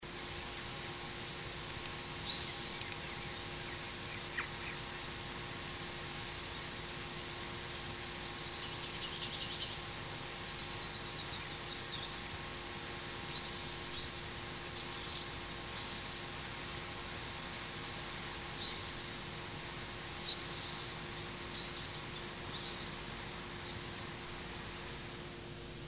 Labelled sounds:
White-banded Tyrannulet (Mecocerculus stictopterus)
- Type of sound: call
- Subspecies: taeniopterus
- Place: Peru Huánuco: Carpish Tunnel, Peru
- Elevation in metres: 2760
- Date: 1983-08-06